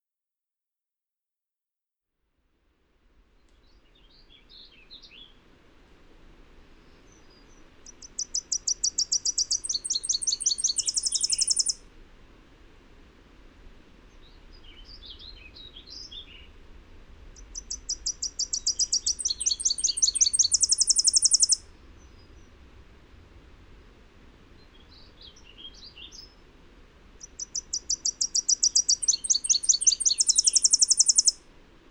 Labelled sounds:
Tennessee Warbler (Leiothlypis peregrina)
- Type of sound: song
- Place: Fraser-Fort George G (near Mackenzie), Fraser-Fort George, British Columbia, Canada
- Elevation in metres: 1200
- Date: 2017-06-18 13:30
- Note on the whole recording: Calling from high in an aspen about half way up the Morfee Mountain road